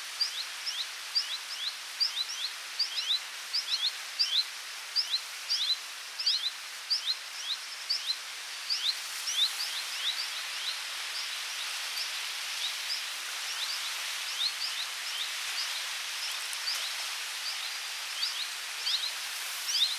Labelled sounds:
Common Chiffchaff (Phylloscopus collybita)